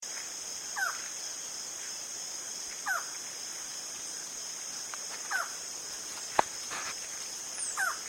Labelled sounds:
White-shouldered Antshrike (Thamnophilus aethiops)
- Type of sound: call
- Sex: male
- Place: Cabañas Yankuam, Zamora-Chinchipe, Ecuador
- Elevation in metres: 1040
- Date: 2015-11-16 10:00
- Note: Along the road in road-side scrub with big forest around